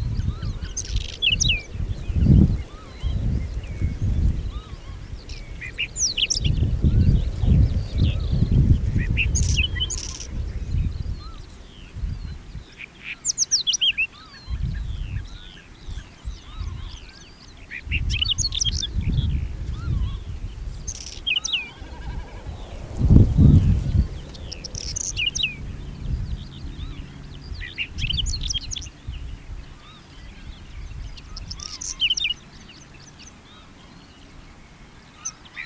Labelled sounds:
Whinchat (Saxicola rubetra)
- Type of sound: song